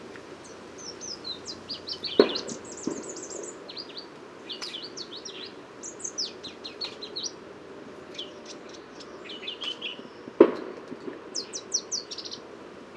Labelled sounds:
Pallas's Leaf Warbler (Phylloscopus proregulus)
- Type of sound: song
- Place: Dongyin Nursery, Taiwan
- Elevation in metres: 20
- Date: 2020-04-13 10:00